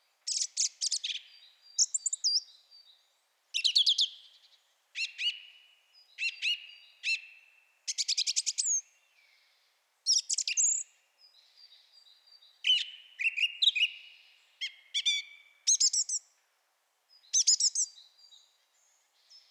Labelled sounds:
Song Thrush (Turdus philomelos)
- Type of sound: song